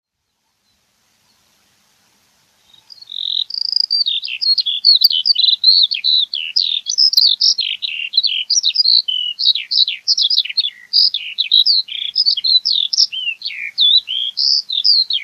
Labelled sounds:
Eurasian Skylark (Alauda arvensis)
- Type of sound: song
- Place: Orela, Strelcha, Pazardzhik Province, Bulgaria
- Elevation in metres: 500
- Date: 2016-03-29 18:23